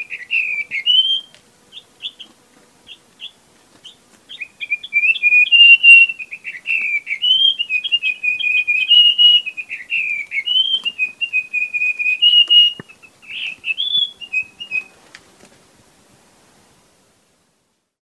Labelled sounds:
Russet-crowned Warbler (Myiothlypis coronata)